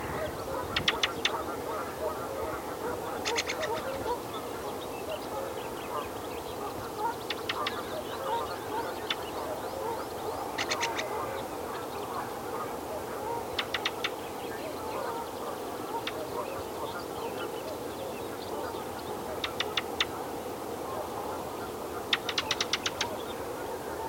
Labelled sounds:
Ring Ouzel (Turdus torquatus)
- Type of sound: call
- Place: Kalmthout, Antwerpen, Vlaanderen, Belgium
- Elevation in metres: 20
- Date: 2021-04-24 00:00